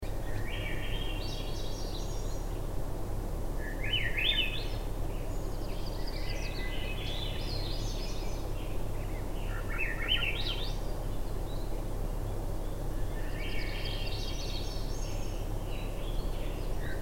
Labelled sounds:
Swainson's Thrush (Catharus ustulatus)
- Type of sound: song
- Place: Colonial Creek Campground, North Cascades National Park, Washington, United States
- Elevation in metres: 380
- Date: 2018-06-19 05:20
- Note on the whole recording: Swainson's thrush's dawn song in old growth forest. Recorded at a campsite near North Cascades Highway (state route 20) and Diablo Lake. American robin sings in the background (e.g. 01:25), and pileated woodpecker calls (02:37) and drums several times (e.g. 05:27). Recorded with internal microphone of Edirol R09-HR. Recording unfiltered